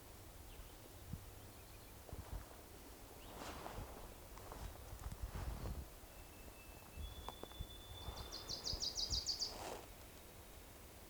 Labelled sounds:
White-throated Sparrow (Zonotrichia albicollis)
- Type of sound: song